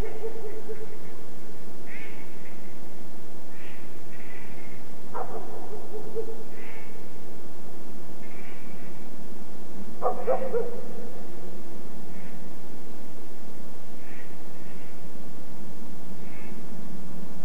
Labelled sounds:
Mallard (Anas platyrhynchos)